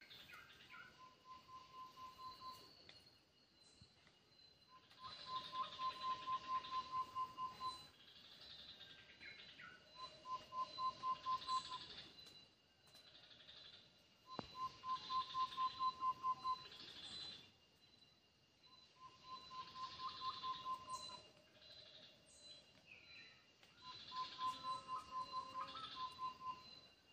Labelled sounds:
White-spotted Flufftail (Sarothrura pulchra)
- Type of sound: song
- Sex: male
- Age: adult
- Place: Minziro Forest Reserve, Missenyi, Kagera Region, Tanzania
- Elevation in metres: 1300
- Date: 2023-05-25 9:25